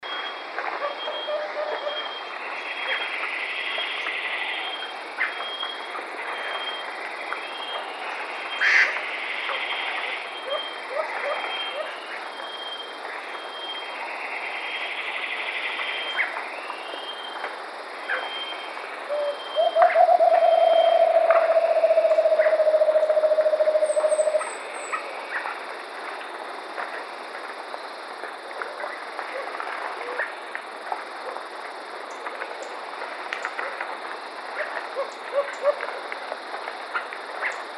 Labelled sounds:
White-eared Brown Dove (Phapitreron leucotis)
- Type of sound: call, song
- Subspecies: brevirostris
- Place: Near waterfall trail, Samar National Park, Eastern Visayas, Philippines
- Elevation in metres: 190
- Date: 2020-02-21 10:47
- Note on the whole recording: feeding in a fruiting fig. Several birds present